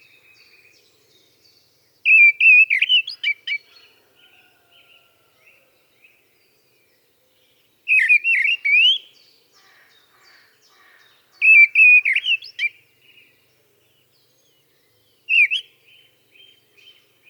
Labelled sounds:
Mistle Thrush (Turdus viscivorus)
- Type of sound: song